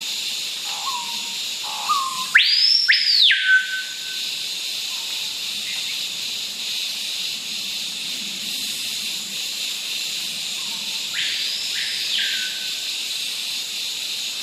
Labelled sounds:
Screaming Piha (Lipaugus vociferans)
- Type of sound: song
- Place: Provincia de Sucumbíos, Ecuador
- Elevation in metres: 240
- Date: 2019-04-22 09:30